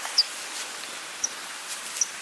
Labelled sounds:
Pine Bunting (Emberiza leucocephalos)
- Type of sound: call
- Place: IJmuiden, Velsen, Noord-Holland, Netherlands
- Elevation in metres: 0
- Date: 2016-11-23 16:00